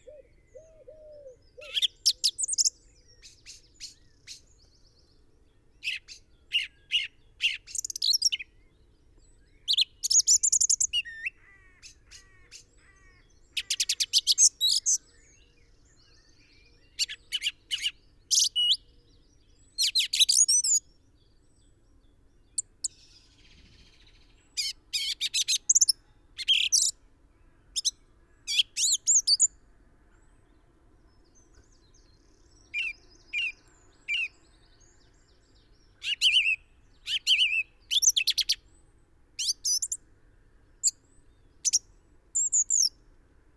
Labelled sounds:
Song Thrush (Turdus philomelos)
- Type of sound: song